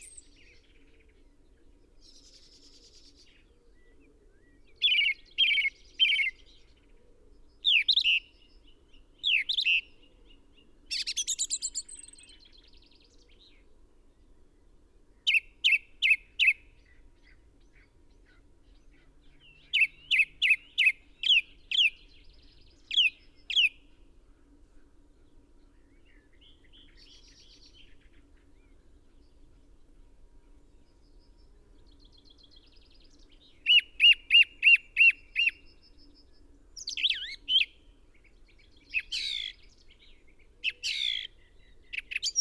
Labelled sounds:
Song Thrush (Turdus philomelos)
- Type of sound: song